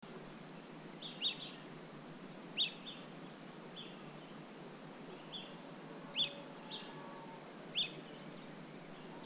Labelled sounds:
Bran-colored Flycatcher (Myiophobus fasciatus)
- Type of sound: song
- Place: RPPN Estação Veracel, Porto Seguro, Bahia, Brazil
- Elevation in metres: 90
- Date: 2014-09-22 06:30
- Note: FCF01313 - Fonoteca Casa da Floresta